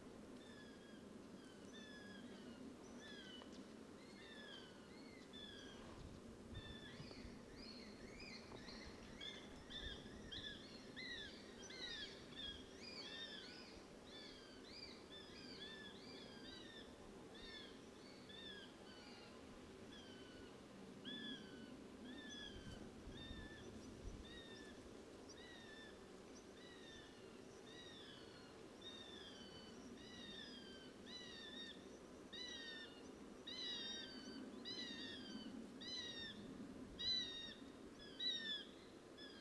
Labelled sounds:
Eurasian Sparrowhawk (Accipiter nisus)
- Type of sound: begging call